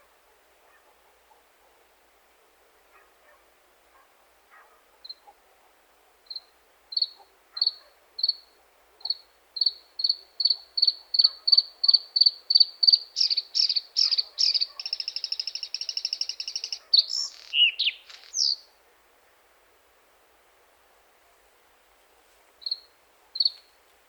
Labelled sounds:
Bluethroat (Luscinia svecica)
- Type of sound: song